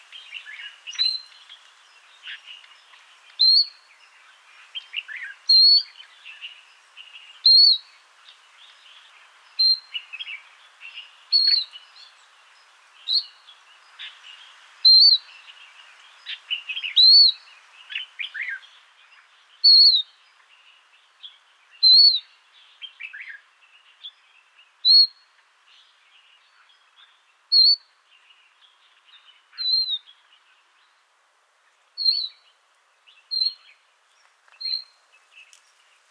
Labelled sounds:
Siberian Rubythroat (Calliope calliope)
- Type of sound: call
- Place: Tung Lung Chau, off Clearwater Bay peninsula, Hong Kong, China
- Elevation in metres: 160
- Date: 2020-11-11 09:00
- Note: Dense shrubland. Normalised, 24db HP filter at 1kHz